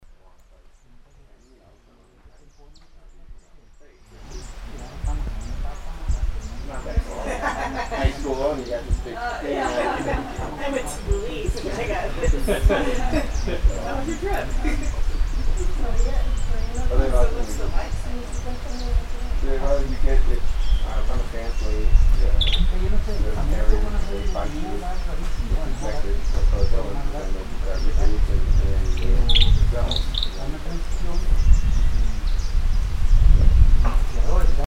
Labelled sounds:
Long-tailed Silky-flycatcher (Ptiliogonys caudatus)
- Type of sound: call
- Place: Cuericí, Cartago, Costa Rica
- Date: 2009-05-21